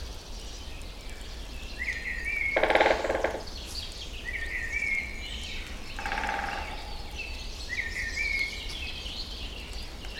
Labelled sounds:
Great Spotted Woodpecker (Dendrocopos major)